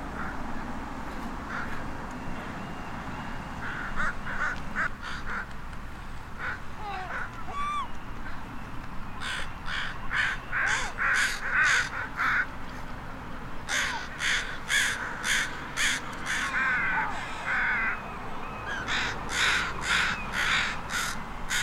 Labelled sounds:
American Crow (Corvus brachyrhynchos)
- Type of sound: call